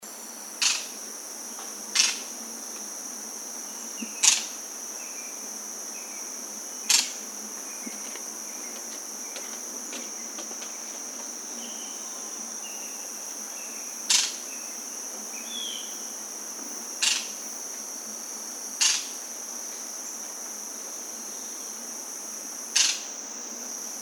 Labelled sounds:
Lineated Foliage-gleaner (Syndactyla subalaris)
- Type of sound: call
- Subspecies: subalaris
- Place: Tandayapa Bird Lodge, Tandayapa Valley, Pichincha, Ecuador
- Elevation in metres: 1860
- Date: 2000-11-16 18:00